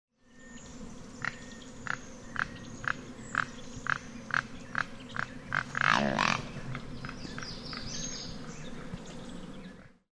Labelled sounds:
Horned Guan (Oreophasis derbianus)
- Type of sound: call
- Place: Unión Reforma, San Marcos, Guatemala
- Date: 2024-02-14 07:00
- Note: Calls with the long raucous call when flying off